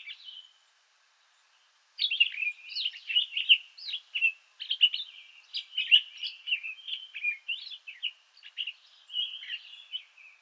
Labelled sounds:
Townsend's Solitaire (Myadestes townsendi)